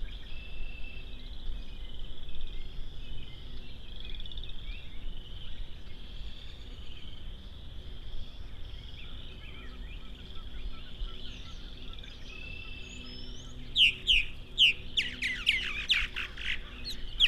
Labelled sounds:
Purple Martin (Progne subis)